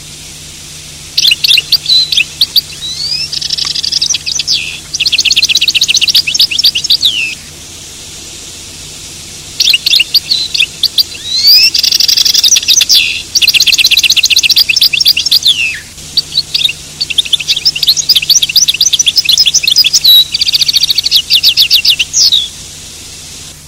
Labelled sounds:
European Goldfinch (Carduelis carduelis)
- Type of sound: song
- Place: Béjaïa, Wilaya de Béjaïa, Algeria
- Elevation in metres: 160
- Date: 1994-03-12 08:00